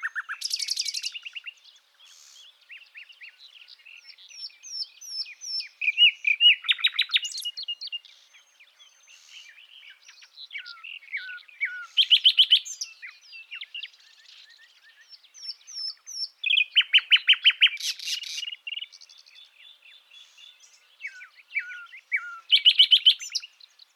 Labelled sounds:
Common Nightingale (Luscinia megarhynchos)
- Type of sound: song